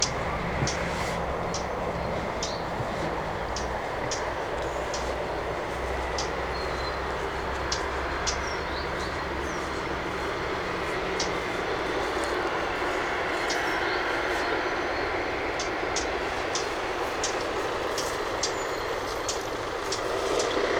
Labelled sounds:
Dusky Warbler (Phylloscopus fuscatus)
- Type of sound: call
- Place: Bredene, West-Vlaanderen, Vlaanderen, Belgium
- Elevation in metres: 0
- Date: 2020-12-12 10:00